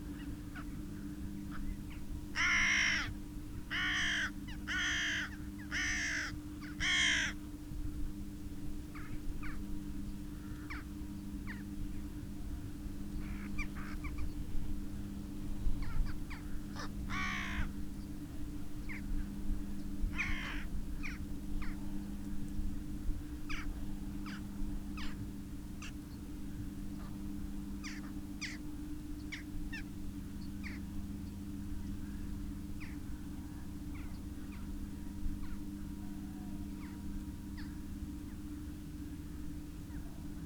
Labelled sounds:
Carrion Crow (Corvus corone)